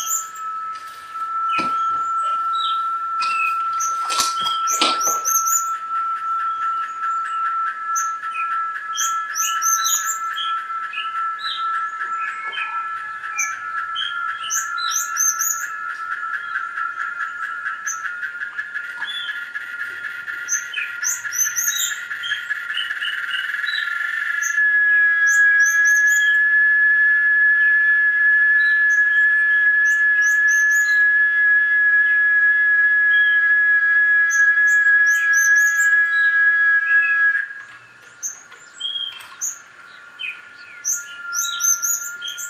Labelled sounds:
Crowned Slaty Flycatcher (Griseotyrannus aurantioatrocristatus)
- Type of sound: song